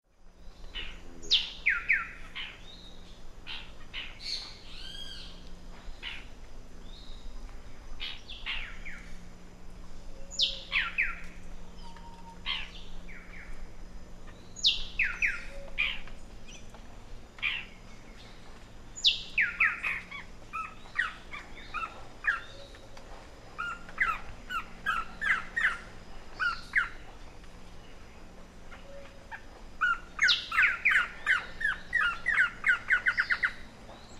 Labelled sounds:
Blackish Antbird (Cercomacroides nigrescens)
- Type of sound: song
- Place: Peperpot plantation, Suriname
- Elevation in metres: 10
- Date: 2014-02-22 08:30